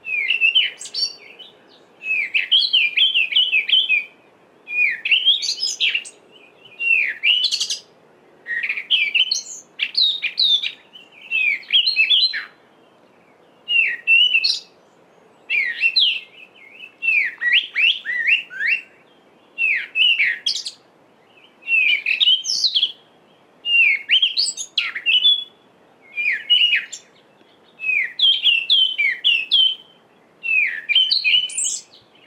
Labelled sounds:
Cape Robin-Chat (Cossypha caffra)
- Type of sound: dawn song